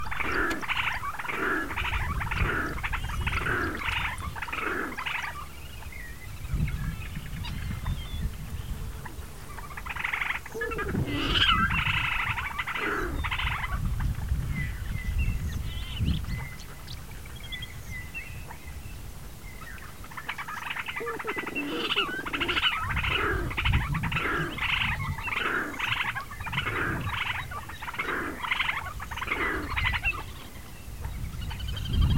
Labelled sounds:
Black Crake (Zapornia flavirostra)
- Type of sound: call
- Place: Grahamstown, Western District, Eastern Cape, South Africa
- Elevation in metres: 500
- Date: 2014-09-20 07:30
- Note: No modification of the call. Birds in thick reeds on the edge of a dam